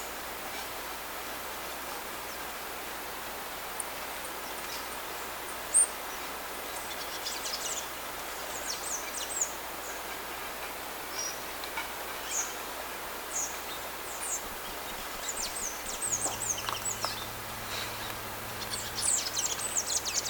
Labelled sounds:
Palm Tanager (Thraupis palmarum)
- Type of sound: song